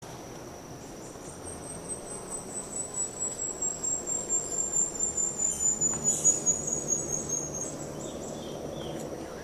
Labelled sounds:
Indigo Flowerpiercer (Diglossa indigotica)
- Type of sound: song
- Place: Reserva Natural río Ñambí, Vereda el Barro, Altaquer, Barbacoas, Nariño., Colombia
- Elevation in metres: 1400
- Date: 2016-08-12 08:30